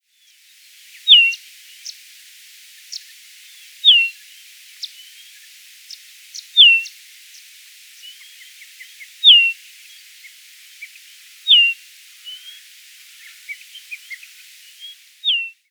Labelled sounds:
Cape Longclaw (Macronyx capensis)
- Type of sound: call
- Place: JB Marks Local Municipality, Southern DC, North West, South Africa
- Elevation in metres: 1500
- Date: 2019-09-11 08:00
- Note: Low whistle from perch